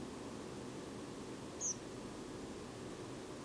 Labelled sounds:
Tree Pipit (Anthus trivialis)
- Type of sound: call, flight call, nocturnal flight call
- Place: Great Britain (near Scopwick), Lincolnshire, England, United Kingdom
- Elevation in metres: 20
- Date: 2021-08-23 00:43